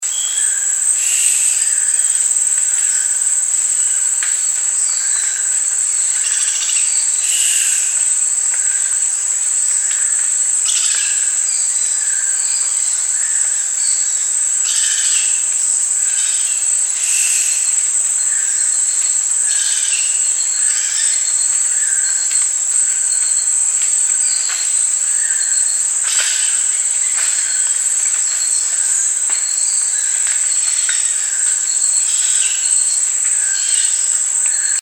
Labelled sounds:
Lita Woodpecker (Piculus litae)
- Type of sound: call
- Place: Reserva Ecologica Cotacachi-Cayapas, Esmeraldas, Ecuador
- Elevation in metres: 60
- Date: 2007-04-01 09:39
- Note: A harsh scream and a chatter. I suspect it was from two birds but didn't see them